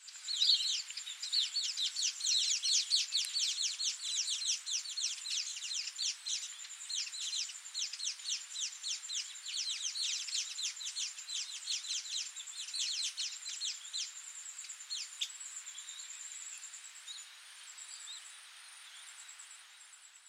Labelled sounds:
Black-and-white Mannikin (Spermestes bicolor)
- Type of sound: call
- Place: Obala, Centre, Cameroon
- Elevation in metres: 550
- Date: 2014-12-13 11:00
- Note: Calls by small flock including adults and juveniles. Probably nominate ssp, here